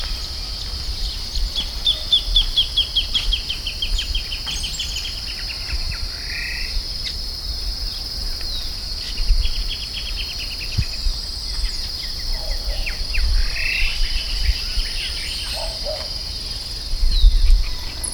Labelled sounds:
Blue-grey Saltator (Saltator coerulescens)
- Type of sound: call
- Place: Carlos Pellegrini, Corrientes, Argentina
- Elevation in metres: 70
- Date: 2017-03-30 07:00
- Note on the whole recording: Muchos grillos, gallinas y vacas; aun así se escuchan muchas especies bastante bien. Many crickets, chickens and cows; Even so many species are heard quite well